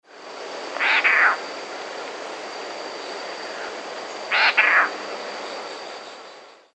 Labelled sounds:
Squirrel Cuckoo (Piaya cayana)
- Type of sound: call
- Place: PN Iguazu-Yacaratia, Misiones, Argentina
- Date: 1993-03-30